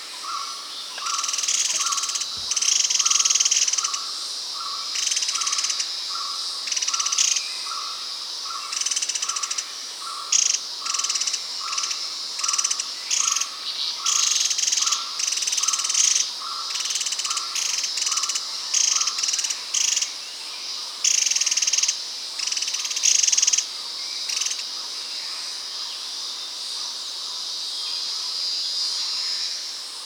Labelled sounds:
Slaty-bellied Tesia (Tesia olivea)
- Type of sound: alarm call